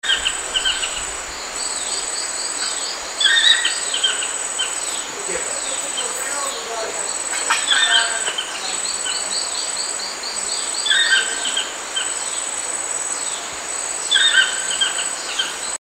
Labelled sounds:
Yellow-throated Toucan (Ramphastos ambiguus)
- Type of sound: song
- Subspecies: swainsonii
- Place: Bosque del Rio Tigre Lodge, Osa Peninsula, Costa Rica
- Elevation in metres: 100
- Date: 2012-07-02
- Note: human voices in the background